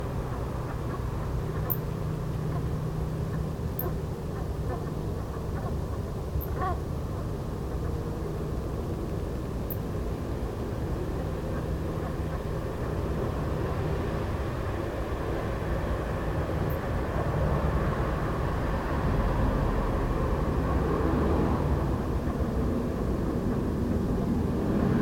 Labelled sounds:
Brant Goose (Branta bernicla)
- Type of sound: nocturnal flight call
- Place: Arrondissement de Caen (near Feuguerolles-Bully), Calvados, Normandie, France
- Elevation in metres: 60
- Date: 2021-10-06 21:24
- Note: Small flock in active migration inland